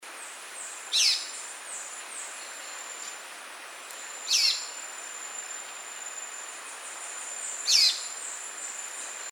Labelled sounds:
Crimson-backed Tanager (Ramphocelus dimidiatus)
- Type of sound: call
- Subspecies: molochinus
- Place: RNA El Paujil, Serrania de las Quinchas, Santander, Colombia
- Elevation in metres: 220
- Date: 2007-11-29 08:17